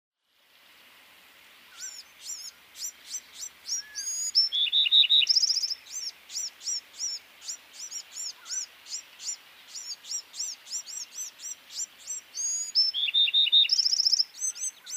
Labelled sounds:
Bewick's Wren (Thryomanes bewickii)
- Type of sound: call, song
- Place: Kitchen Creek Rd, south section, Cleveland National Forest, San Diego County, California, United States
- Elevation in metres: 1300
- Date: 2013-04-05 08:07